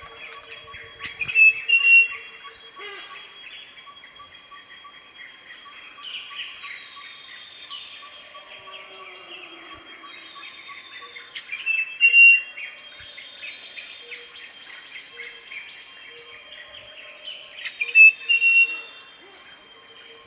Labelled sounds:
Scaly-breasted Illadopsis (Illadopsis albipectus)
- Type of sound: song